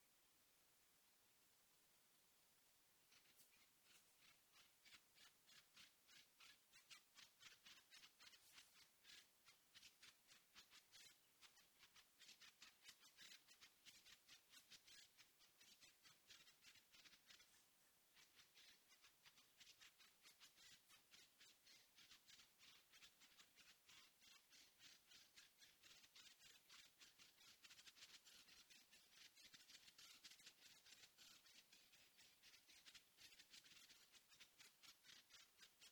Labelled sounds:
Eurasian Reed Warbler (Acrocephalus scirpaceus)
- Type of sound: song